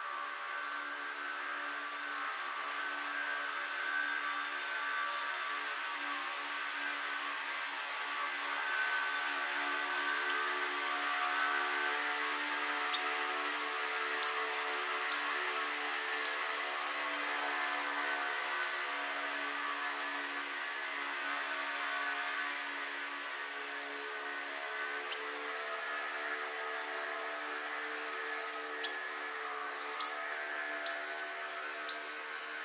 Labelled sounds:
Yellow-olive Flatbill (Tolmomyias sulphurescens)
- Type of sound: song